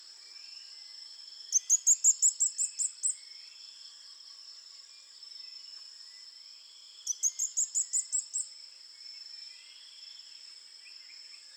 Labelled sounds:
Orange-bellied Flowerpecker (Dicaeum trigonostigma)
- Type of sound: song
- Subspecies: flaviclunis
- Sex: male
- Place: Sarinbuana, Selemadeg, Tabanan Regency, Bali, Indonesia
- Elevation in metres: 800
- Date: 2022-03-24 07:00
- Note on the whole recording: Perched prominently in tree. Normalised, 12dB HP filter at 1kHz